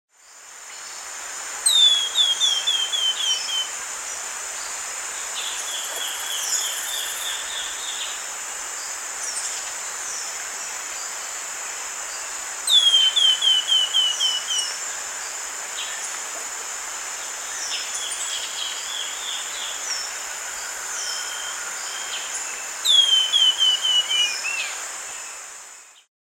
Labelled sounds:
Cinnamon Becard (Pachyramphus cinnamomeus)
- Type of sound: song
- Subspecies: cinnamomeus
- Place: Esmeraldas: Playa de Oro, village and vicinity, Río Santiago, Ecuador
- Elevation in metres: 60